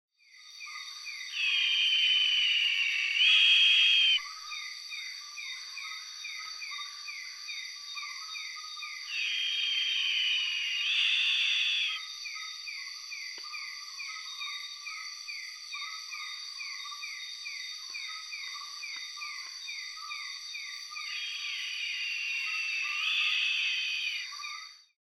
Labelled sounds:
Oriental Bay Owl (Phodilus badius)
- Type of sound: call
- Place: Lower Kinabatangan River, Sabah, Borneo, Malaysia
- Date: 2017-02-13 19:30
- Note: Screech call